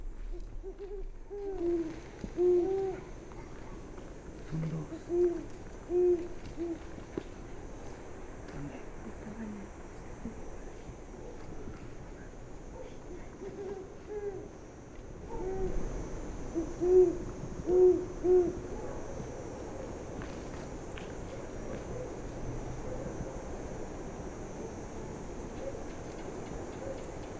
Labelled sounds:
Great Horned Owl (Bubo virginianus)
- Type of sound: call, song
- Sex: female, male
- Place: Sisal, Hunucmá, Yucatán, Mexico
- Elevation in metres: 0
- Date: 2018-05-29 11:00
- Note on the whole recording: Microphone Parabolic Stereo Ornitronik and recorder zoom F4